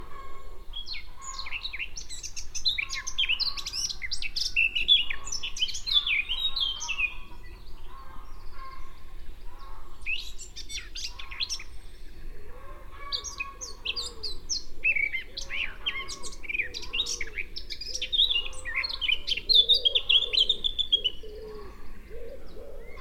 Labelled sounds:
Eurasian Blackcap (Sylvia atricapilla)
- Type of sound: song
- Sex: male
- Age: adult
- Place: Bernissart, Hainaut, Wallonie, Belgium
- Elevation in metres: 30
- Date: 2020-05-10 09:30
- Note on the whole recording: Three Sylvia atricapilla were singing at the same time around the garden. This one was on the right side and chased the bird XC581951. This bird was easily recognizable due to the particular trill at the end of the song. The one of the left side XC581950. Telinga Pro 5 + Mixpre 3